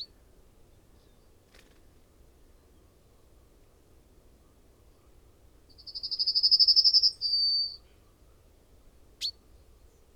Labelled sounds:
Yellowhammer (Emberiza citrinella)
- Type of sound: song